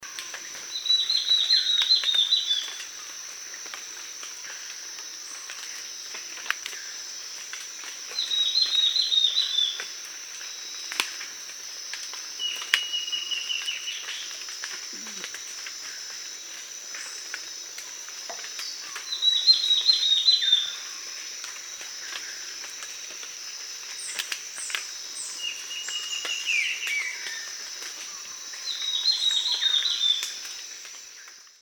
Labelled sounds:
Ferruginous-backed Antbird (Myrmoderus ferrugineus)
- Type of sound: song
- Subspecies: elutus
- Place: Borba, Amazonas, Brazil
- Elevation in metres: 30
- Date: 2004-08-15 06:40
- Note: Terra firme forest. Originally identified by me as Hylophylax naevius. ID corrected thanks to Thiago Costa